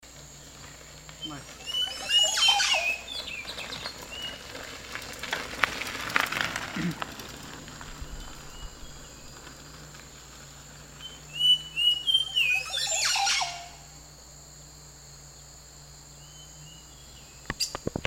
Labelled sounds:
Blue-black Grosbeak (Cyanoloxia cyanoides)
- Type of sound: song
- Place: Lancetilla Botanical Gardens (Tela), Honduras
- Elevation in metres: 30
- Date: 2016-02-04 15:00